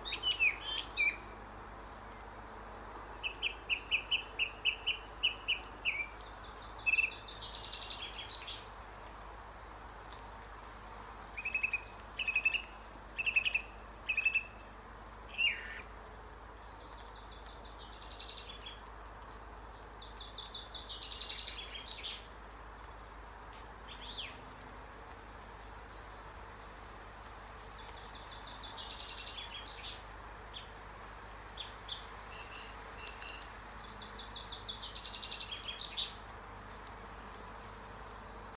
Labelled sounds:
Song Thrush (Turdus philomelos)
- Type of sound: song